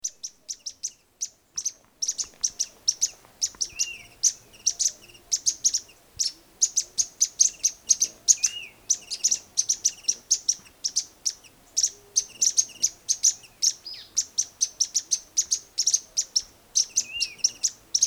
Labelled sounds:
Streaked Xenops (Xenops rutilans)
- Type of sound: alarm call
- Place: El 18, Valle del Caucae, Colombia
- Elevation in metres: 2000
- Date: 2017-08-29 08:30